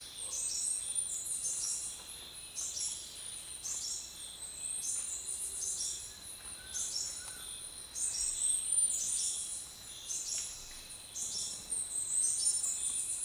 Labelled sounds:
Chestnut-capped Brushfinch (Arremon brunneinucha)
- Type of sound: dawn song, song
- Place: Parque Regional Barbas-Bremen, Filandia, Quindio. Sector Bremen-La Popa, Colombia
- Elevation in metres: 1800
- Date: 2007-11-12 05:45